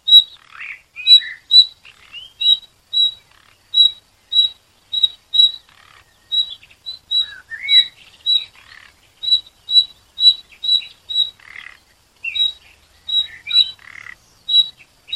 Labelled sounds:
Common Nightingale (Luscinia megarhynchos)
- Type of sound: call